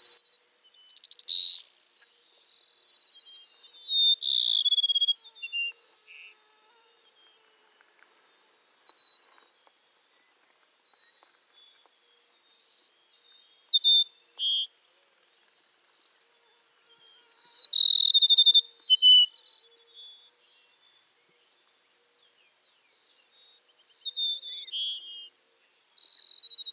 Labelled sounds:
Cassin's Sparrow (Peucaea cassinii)
- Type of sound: song